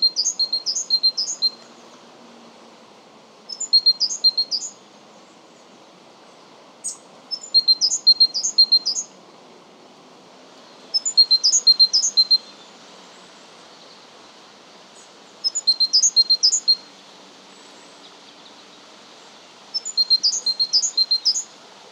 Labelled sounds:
Great Tit (Parus major)
- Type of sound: song